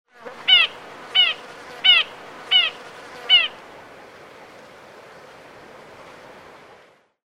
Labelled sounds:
Acacia Pied Barbet (Tricholaema leucomelas)